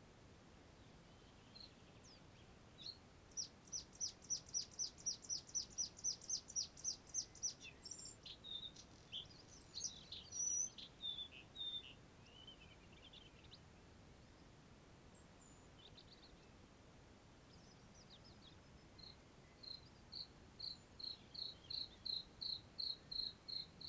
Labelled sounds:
Bluethroat (Luscinia svecica)
- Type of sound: song